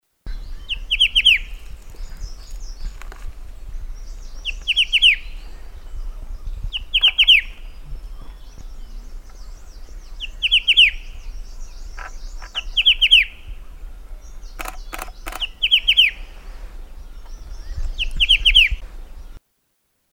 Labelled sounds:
Blyth's Shrike-babbler (Pteruthius aeralatus)
- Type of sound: song
- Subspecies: validirostris
- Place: Eaglenest Wildlife Sanctuary, Arunachal Pradesh, India
- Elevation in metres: 2100